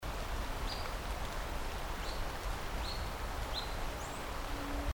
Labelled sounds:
Olivaceous Woodcreeper (Sittasomus griseicapillus)
- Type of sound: song
- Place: Parque Nacional Itatiaia (Hotel Simon), Rio de Janeiro, Brazil
- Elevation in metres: 1080
- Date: 2004-02-25